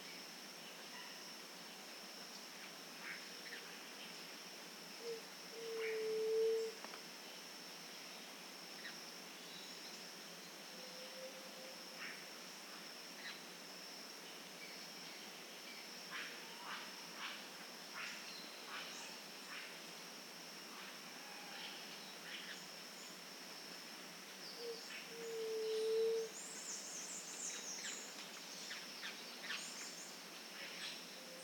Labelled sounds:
White-tipped Dove (Leptotila verreauxi)
- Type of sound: song